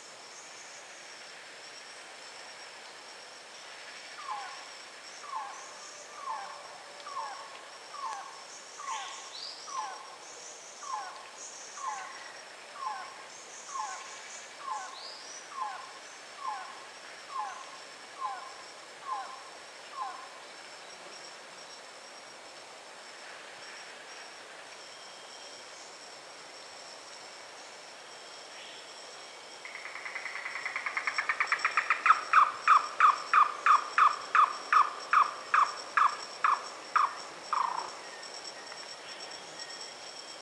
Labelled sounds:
Pearly-breasted Cuckoo (Coccyzus euleri)
- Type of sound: call